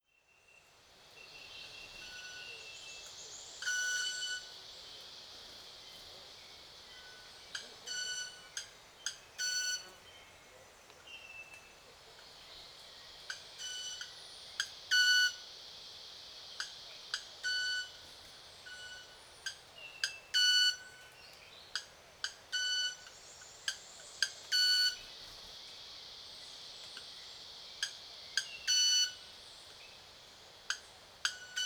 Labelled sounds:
Club-winged Manakin (Machaeropterus deliciosus)
- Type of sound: song
- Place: Milpe, Pichincha, Ecuador
- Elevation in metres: 1200
- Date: 2015-02-20 09:00
- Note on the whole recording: Lekking males. 2x Primo em-172 + Sony PCM-M10; lo-cut filter (500Hz, 6dB) and fade in/fade out with Audacity